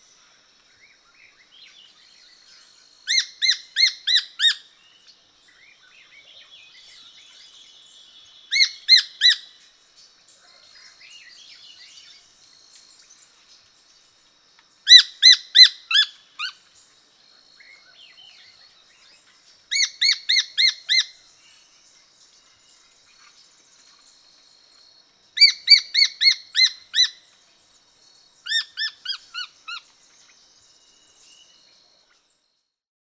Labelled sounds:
Black-billed Treehunter (Thripadectes melanorhynchus)
- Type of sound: Song